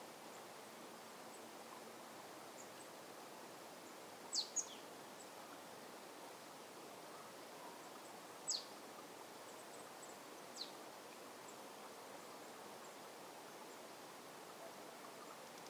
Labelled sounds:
Marsh Tit (Poecile palustris)
- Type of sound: call